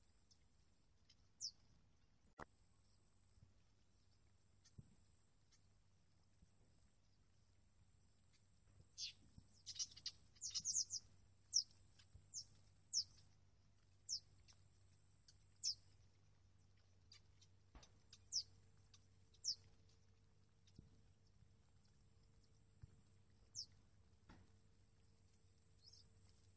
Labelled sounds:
Black-headed Weaver (Ploceus melanocephalus)